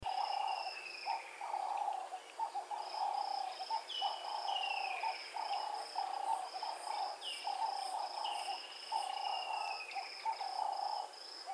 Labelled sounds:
Ring-necked Dove (Streptopelia capicola)
- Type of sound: call
- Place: Mmabolela Reserve, Limpopo, South Africa
- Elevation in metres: 750
- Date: 2014-11-27 18:00
- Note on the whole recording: Recorded in gallery forest in a dry river bed on the Limpopo river. Recording amplified significantly